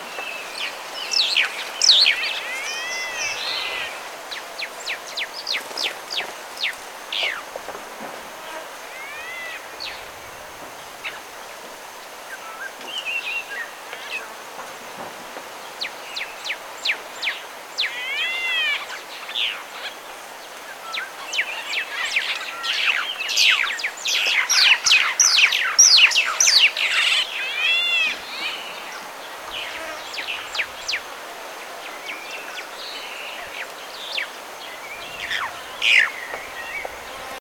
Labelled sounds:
White-browed Sparrow-Weaver (Plocepasser mahali)
- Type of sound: song